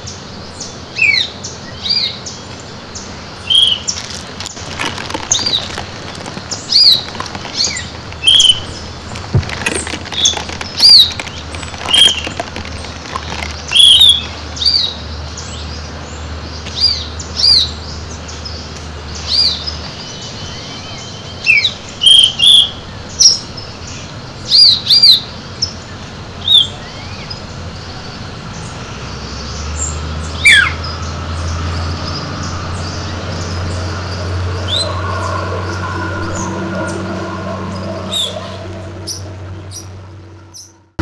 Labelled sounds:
Short-crested Flycatcher (Myiarchus ferox)
- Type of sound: song